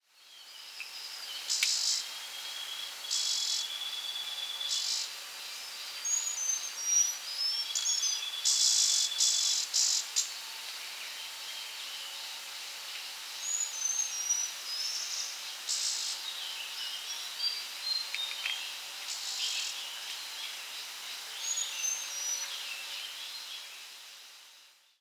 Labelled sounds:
Rufous-browed Flycatcher (Anthipes solitaris)
- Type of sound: call, song
- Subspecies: malayana
- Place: Golfcourse area. Fraser's Hill (Bukit Fraser), Pahang, Malaysia
- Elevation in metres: 1300
- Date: 2017-01-19 10:58